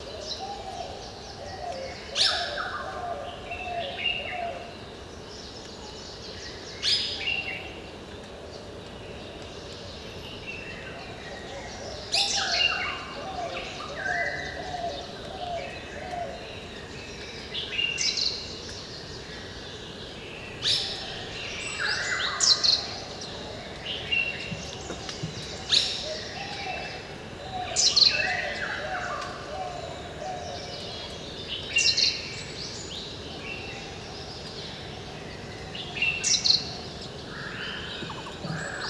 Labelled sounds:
Plum-headed Parakeet (Psittacula cyanocephala)
- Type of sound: call, song
- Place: Karwapani-Asarori Fireline, Dehradun, Uttarakhand, India
- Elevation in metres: 600
- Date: 2019-04-16 06:30